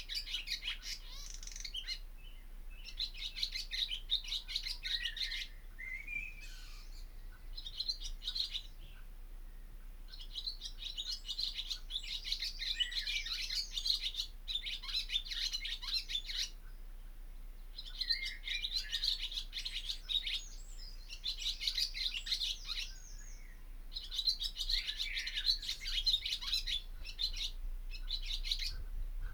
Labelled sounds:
Barn Swallow (Hirundo rustica)
- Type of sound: song